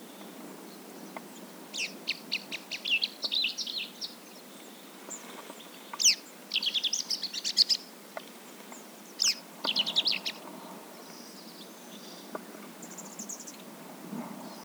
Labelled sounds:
Pied Wheatear (Oenanthe pleschanka)
- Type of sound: song